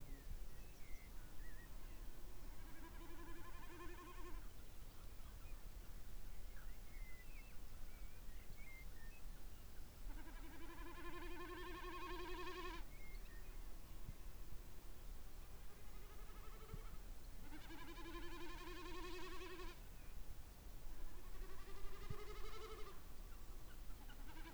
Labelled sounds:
Common Snipe (Gallinago gallinago)
- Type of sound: duet, song
- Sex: male
- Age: adult
- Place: Pico Gaspar, Angra do Heroísmo, Azores, Portugal
- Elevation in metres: 550
- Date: 2022-05-08 19:55